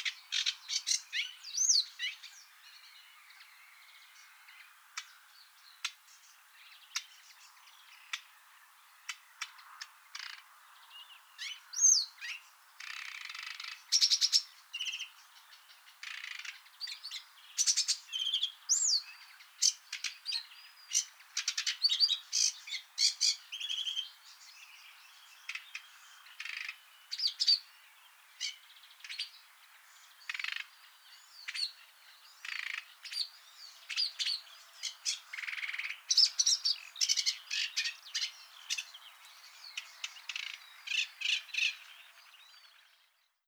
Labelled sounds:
Sedge Warbler (Acrocephalus schoenobaenus)
- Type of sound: song